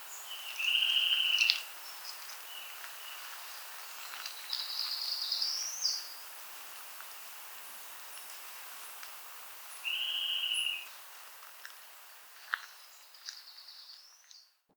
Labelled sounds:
Spillmann's Tapaculo (Scytalopus spillmanni)
- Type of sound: song